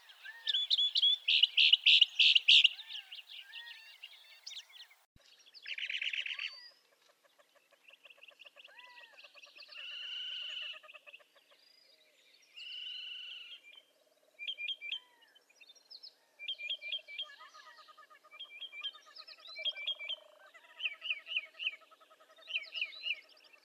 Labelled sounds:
Northern Mockingbird (Mimus polyglottos)
- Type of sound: song